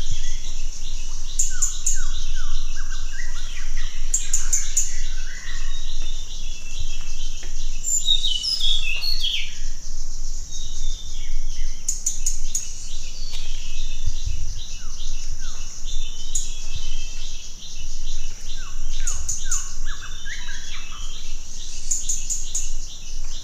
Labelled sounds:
Blue-throated Blue Flycatcher (Cyornis rubeculoides)